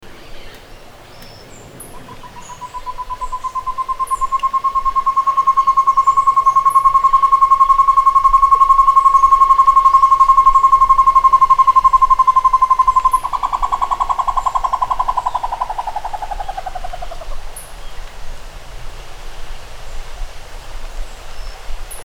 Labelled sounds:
Short-tailed Antthrush (Chamaeza campanisona)
- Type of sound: canto
- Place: Parque das Trilhas, Guaramiranga-CE, Ceará, Brazil
- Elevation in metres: 880
- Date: 2014-06-14 15:30
- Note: perch-height:3m; distance to observer:5m; habitat:Mata Úmida; recorder:Sony PCM-M10; microphone:Sennheiser ME-066; volume setting:5.; weather:Ensolarado